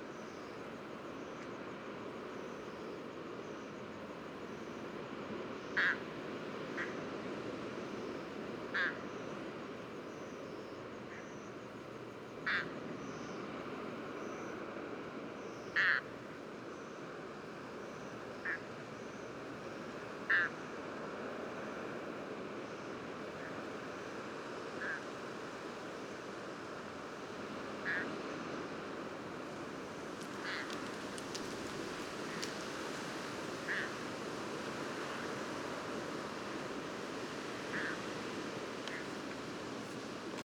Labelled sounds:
Japanese Night Heron (Gorsachius goisagi)
- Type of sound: call